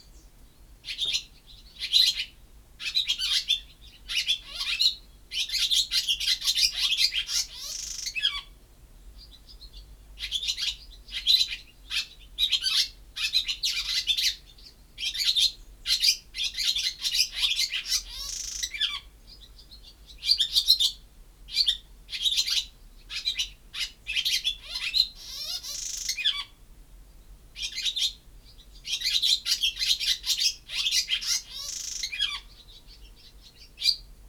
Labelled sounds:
Barn Swallow (Hirundo rustica)
- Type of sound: call